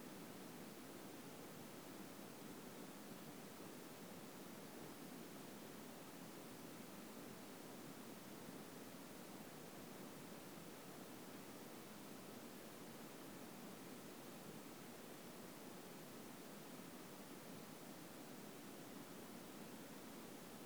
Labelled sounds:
Nahlaksia suphattra
- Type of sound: calling song